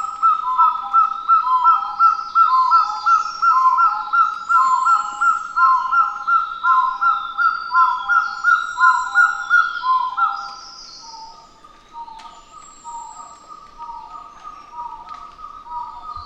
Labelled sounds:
Red-breasted Partridge (Arborophila hyperythra)
- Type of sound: song